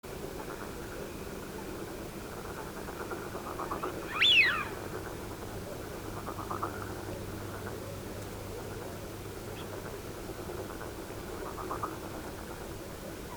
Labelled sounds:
Eurasian Wigeon (Mareca penelope)
- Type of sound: call
- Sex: female, male
- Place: Sibirtsevo, Chernigovskiy rayon, Primorskiy kray, Russian Federation
- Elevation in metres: 70
- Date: 2015-05-04 21:30